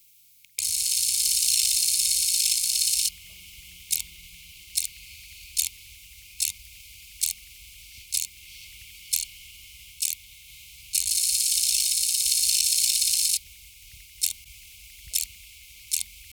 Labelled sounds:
Italian Bush-cricket (Montana stricta)
- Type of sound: calling song
- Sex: male
- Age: adult
- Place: Abruzzo, Maiella near Popoli, Italy
- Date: 1978-08-18 09:30
- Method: studio recording
- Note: Filename: mtst7808.wav; tape no.: U6r